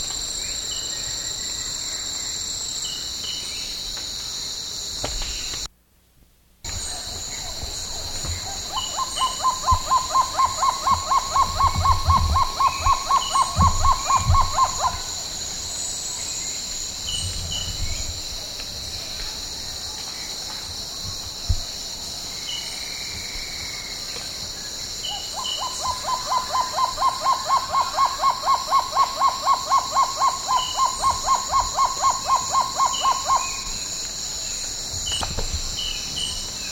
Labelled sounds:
Black-tailed Trogon (Trogon melanurus)